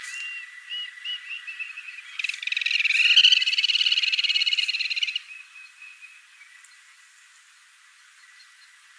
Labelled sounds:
Black Turnstone (Arenaria melanocephala)
- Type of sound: call
- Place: Semiahmoo spit, Whatcom County, Washington, United States
- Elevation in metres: 0
- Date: 2019-01-16 14:00
- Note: calls from a small flock of about 20 birds sitting on pilings in the bay